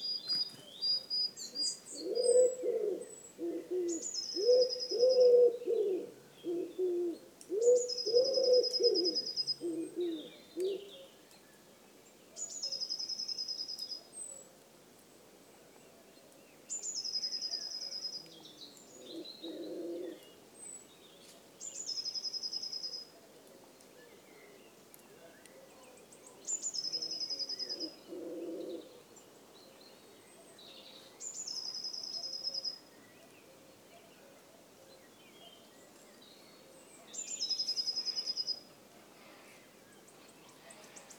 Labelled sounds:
Common Wood Pigeon (Columba palumbus)
- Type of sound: song